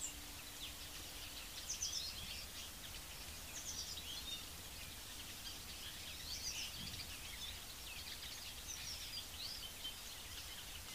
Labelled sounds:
Common Linnet (Linaria cannabina)